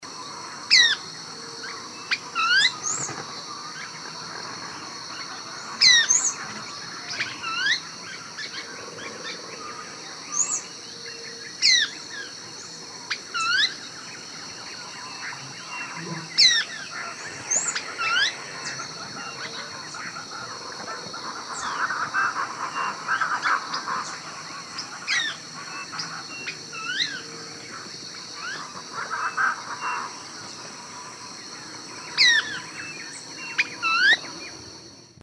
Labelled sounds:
White-lored Spinetail (Synallaxis albilora)
- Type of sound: song
- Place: Transpantaneira south of Pixaim, MT, Brazil
- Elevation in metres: 110
- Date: 2000-09-20 05:40
- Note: Two birds in thick vegetation beside road